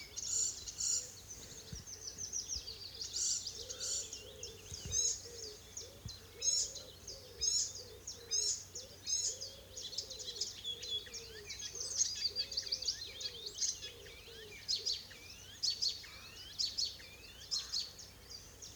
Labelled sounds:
Icterine Warbler (Hippolais icterina)
- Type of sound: song